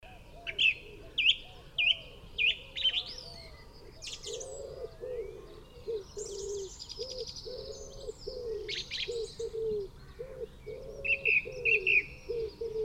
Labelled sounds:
Song Thrush (Turdus philomelos)
- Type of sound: song
- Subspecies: clarkei
- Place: Ryedale District, (near Helperthorpe), North Yorkshire, England, United Kingdom
- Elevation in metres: 70
- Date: 2020-03-22 06:07